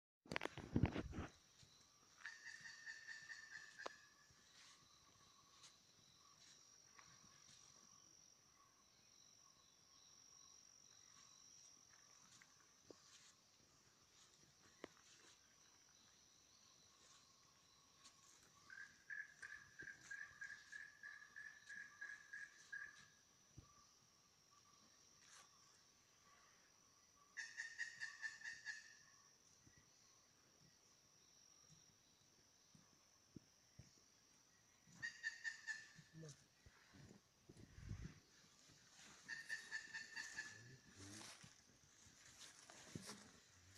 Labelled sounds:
White-bellied Treepie (Dendrocitta leucogastra)
- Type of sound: call
- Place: Idukki, Kerala, India
- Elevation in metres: 900
- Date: 2016-12-22 09:00